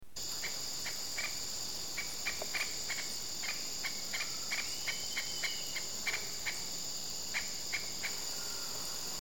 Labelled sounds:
Green Aracari (Pteroglossus viridis)
- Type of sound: Call ?
- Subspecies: viridis
- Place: Saül, French Guiana
- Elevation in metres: 230
- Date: 2005-12-30 8:00